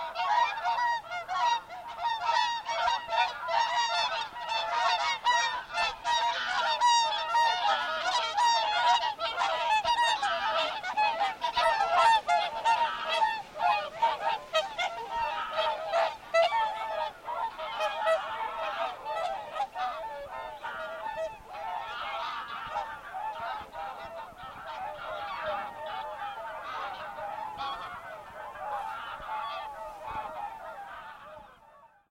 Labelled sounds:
Whooper Swan (Cygnus cygnus)
- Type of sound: flight call